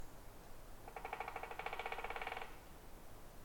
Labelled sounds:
White-backed Woodpecker (Dendrocopos leucotos)
- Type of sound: drumming
- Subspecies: leucotos
- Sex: female
- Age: adult
- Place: Kanadaskogen, Bergen, Vestland, Norway
- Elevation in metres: 130
- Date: 2022-04-16 10:10